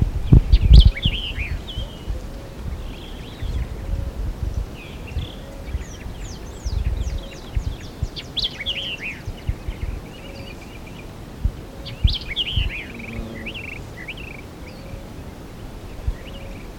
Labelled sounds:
White-eyed Vireo (Vireo griseus)
- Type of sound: song